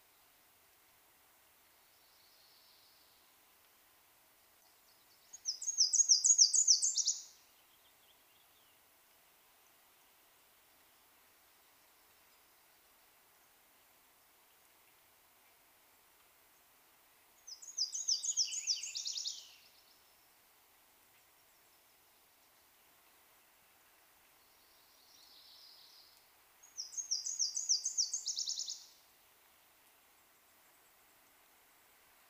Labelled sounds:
Nashville Warbler (Leiothlypis ruficapilla)
- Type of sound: song